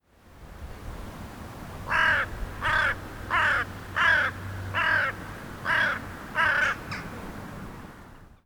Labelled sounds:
Hooded Crow (Corvus cornix)
- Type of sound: call
- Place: Tychy, Tychy, śląskie, Poland
- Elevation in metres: 260
- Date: 2020-02-09 13:50
- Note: Lone bird sitting on the frozen pond. ZOOM H1n